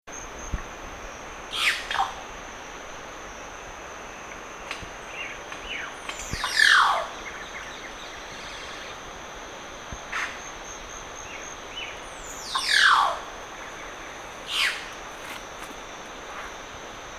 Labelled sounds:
Casqued Oropendola (Cacicus oseryi)
- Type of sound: song
- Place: Cerros del Sira, Peru
- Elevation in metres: 450
- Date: 2010-07-21 13:15